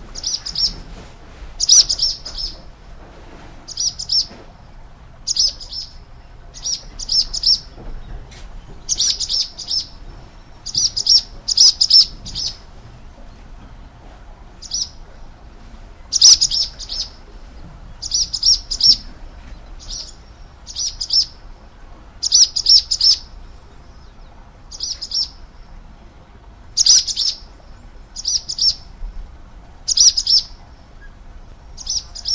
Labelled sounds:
Barn Swallow (Hirundo rustica)